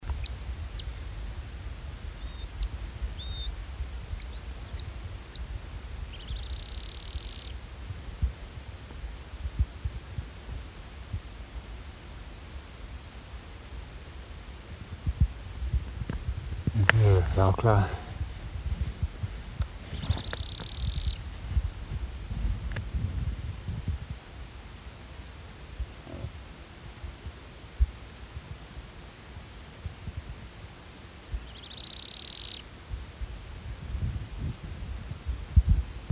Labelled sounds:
Streak-backed Canastero (Asthenes wyatti)
- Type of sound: call, song
- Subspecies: sanctaemartae
- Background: Myiotheretes striaticollis (call)
- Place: Cesar/Magdalena: 5 km NNW Nabusimake, Sierra Nevada de Santa Marta (10.600, -73.600), Colombia
- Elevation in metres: 2800
- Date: 2007-02-19 07:25
- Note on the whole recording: Treeline scrub. Krabbe (2008) cut 2 Tape reference: B 327-338